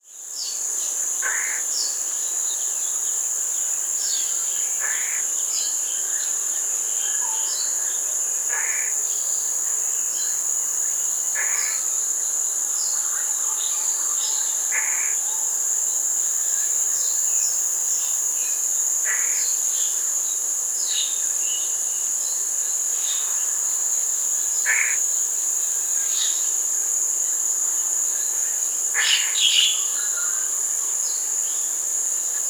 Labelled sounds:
Red-legged Crake (Rallina fasciata)
- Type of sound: call, subsong
- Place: Ulu Sembawang, Singapore
- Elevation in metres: 40
- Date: 2024-01-28 08:30